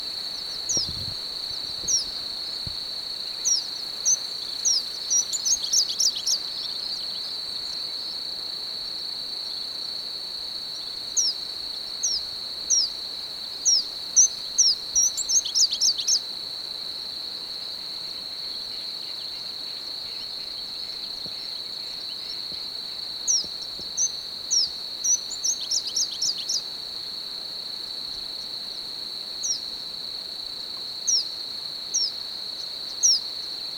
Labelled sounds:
Malachite Sunbird (Nectarinia famosa)
- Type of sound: song
- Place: Banda-cottage, forest edge, agricultur landscape, Mafwemiro forest, Mpwapwa, Dodoma Region, Tanzania
- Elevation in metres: 1864
- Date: 2019-06-17 17:04